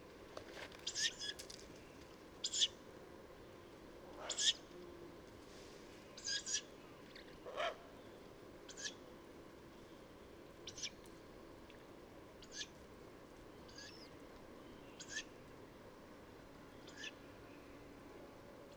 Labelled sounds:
Ural Owl (Strix uralensis)